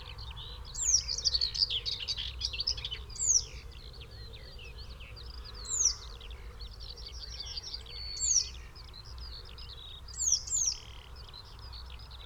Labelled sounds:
Western Yellow Wagtail (Motacilla flava)